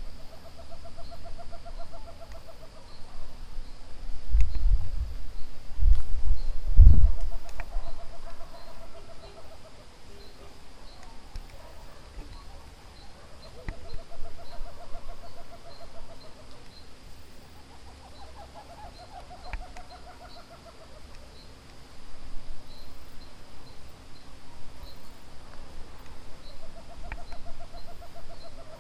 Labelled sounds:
Koepcke's Screech Owl (Megascops koepckeae)
- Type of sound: song